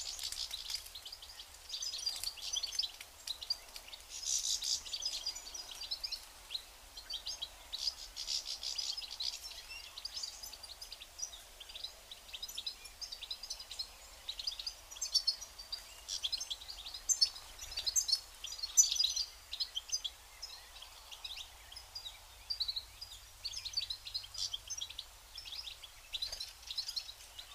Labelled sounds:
European Goldfinch (Carduelis carduelis)